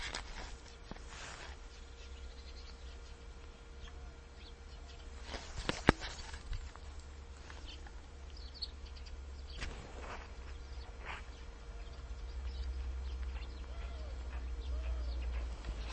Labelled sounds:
Eurasian Tree Sparrow (Passer montanus)
- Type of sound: call
- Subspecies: montanus
- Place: Gmina Kęty (near Kęty), Powiat oświęcimski, Małopolskie, Poland
- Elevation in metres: 280
- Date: 2022-01-24 15:15